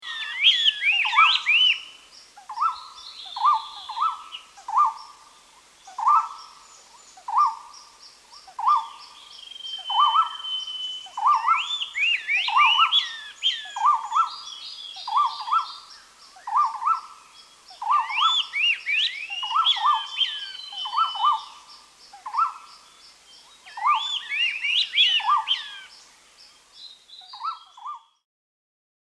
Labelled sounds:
Vietnamese Cutia (Cutia legalleni)
- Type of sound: song
- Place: Mount Lang Bian, Vietnam
- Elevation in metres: 2000